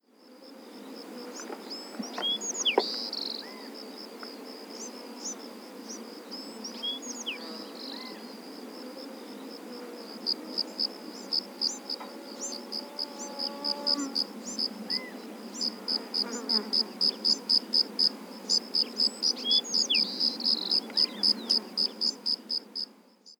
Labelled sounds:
Bewick's Wren (Thryomanes bewickii)
- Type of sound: call, song
- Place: Carrizo Plain National Monument, Santa Margarita, San Luis Obispo County, California, United States
- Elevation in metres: 750
- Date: 2016-04-02 16:38